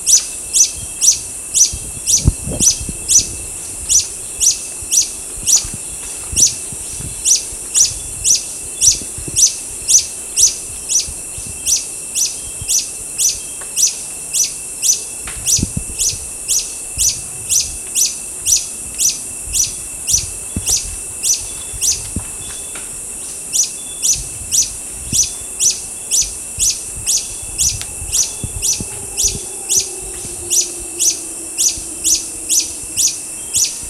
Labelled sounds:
Long-billed Hermit (Phaethornis longirostris)
- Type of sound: song